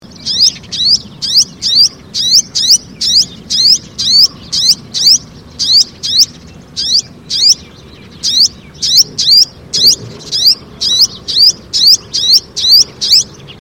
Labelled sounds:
Purple Sunbird (Cinnyris asiaticus)
- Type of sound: call
- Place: Al Batinah North Governorate, Oman
- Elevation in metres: 10
- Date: 2018-11-10 08:00